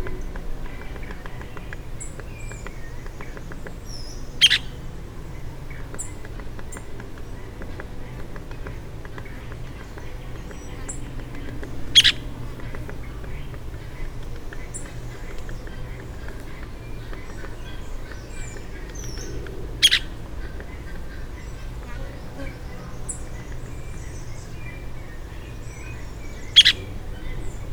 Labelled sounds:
White-spotted Woodpecker (Veniliornis spilogaster)
- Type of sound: call